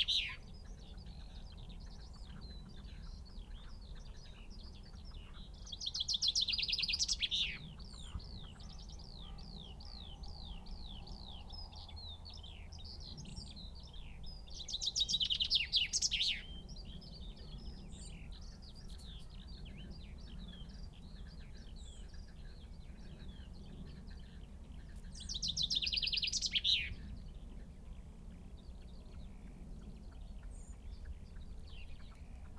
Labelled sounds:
Common Chaffinch (Fringilla coelebs)
- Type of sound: song